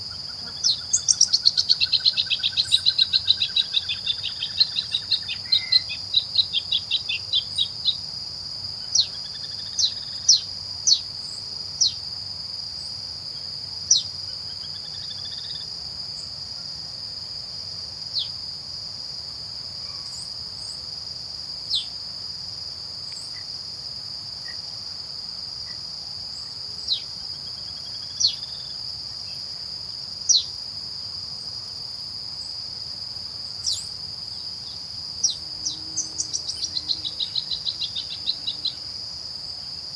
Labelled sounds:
Southern Yellowthroat (Geothlypis velata)
- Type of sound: song
- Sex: male
- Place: Setor Samambaia, mata seca, perto da UFG-Agronomia, Goiânia-Goiás, Brazil
- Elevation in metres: 750
- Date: 2019-05-29 8:31